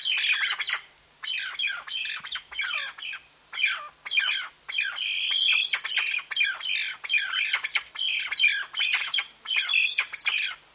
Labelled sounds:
Szechenyi's Monal-Partridge (Tetraophasis szechenyii)
- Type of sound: song